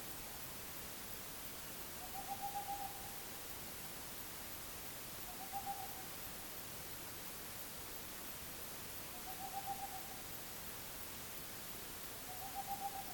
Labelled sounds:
Boreal Owl (Aegolius funereus)